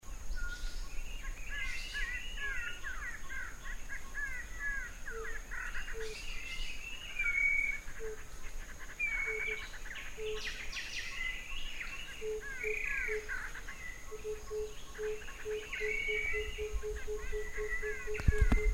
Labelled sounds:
Yellow-bellied Greenbul (Chlorocichla flaviventris)
- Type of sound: call
- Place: Chibabava, Sofala, Mozambique
- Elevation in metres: 80
- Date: 2016-01-24 08:00